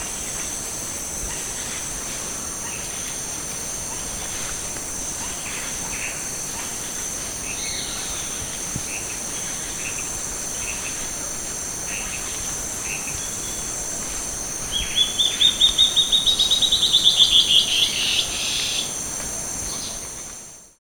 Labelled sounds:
Band-tailed Antbird (Hypocnemoides maculicauda)
- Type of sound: song